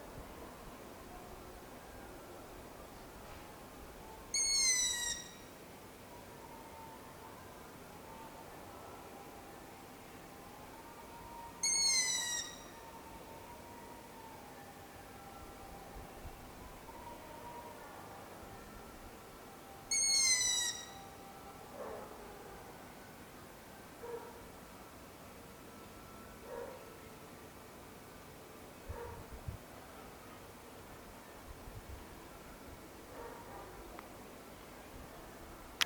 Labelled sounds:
Long-eared Owl (Asio otus)
- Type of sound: begging call